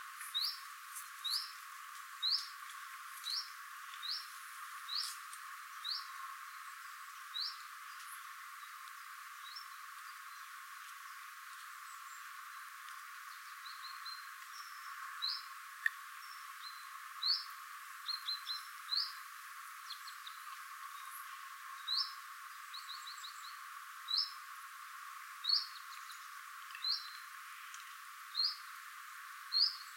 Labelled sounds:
Common Chiffchaff (Phylloscopus collybita)
- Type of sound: call